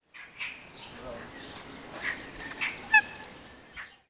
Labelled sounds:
Eurasian Coot (Fulica atra)
- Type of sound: call
- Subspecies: atra
- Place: Azores, Portugal
- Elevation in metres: 260
- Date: 2015-07-06 15:30